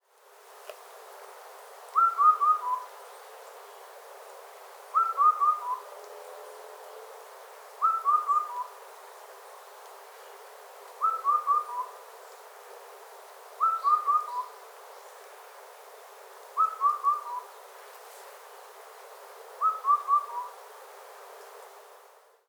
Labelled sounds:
Indian Cuckoo (Cuculus micropterus)
- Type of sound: song
- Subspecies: micropterus
- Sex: male
- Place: 충남대학교 뒷산 산책로 (near Daejeon), Daejeon, South Korea
- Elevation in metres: 120
- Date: 2018-05-02 08:30